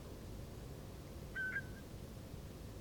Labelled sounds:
Eurasian Curlew (Numenius arquata)
- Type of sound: flight call, nocturnal flight call
- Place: Arrondissement de Caen (near Feuguerolles-Bully), Calvados, Normandie, France
- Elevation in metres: 60
- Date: 2022-09-15 01:41